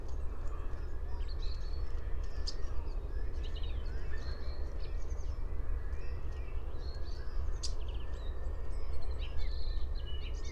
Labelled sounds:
Cetti's Warbler (Cettia cetti)
- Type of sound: call
- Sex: male
- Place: Tacumshin Lake (East End), County Wexford, Ireland
- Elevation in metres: 0
- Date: 2023-01-28 08:30
- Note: Resuming bird, two calls